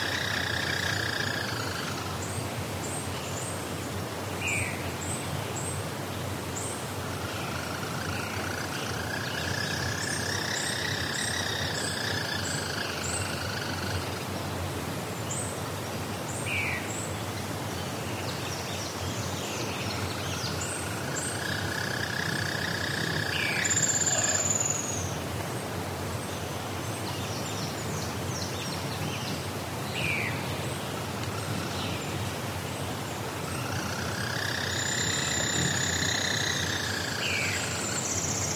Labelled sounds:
Olivaceous Woodcreeper (Sittasomus griseicapillus)
- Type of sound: rattles
- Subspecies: griseicapillus
- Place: Río Achirales, Tariquia, Tarija, Bolivia
- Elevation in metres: 1730
- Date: 1992-10-04